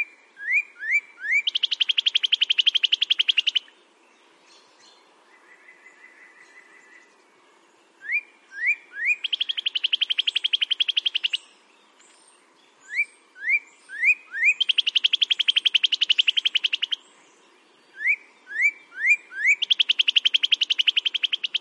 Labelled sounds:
Northern Cardinal (Cardinalis cardinalis)
- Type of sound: song